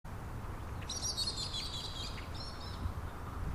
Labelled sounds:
Common Blackbird (Turdus merula)
- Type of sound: flight call
- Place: parque del alamillo, sevilla, andalucía, Spain
- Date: 2014-11-10